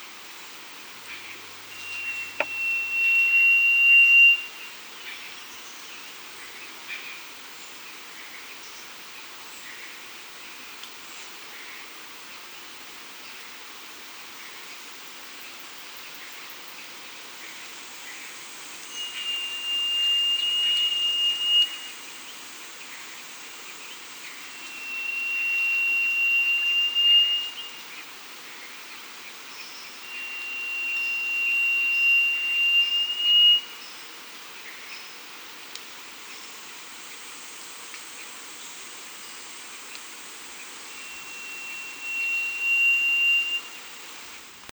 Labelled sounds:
Black-and-gold Cotinga (Lipaugus ater)
- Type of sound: song